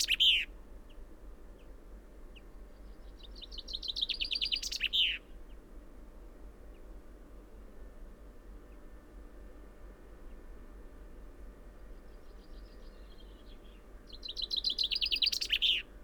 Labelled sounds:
Common Chaffinch (Fringilla coelebs)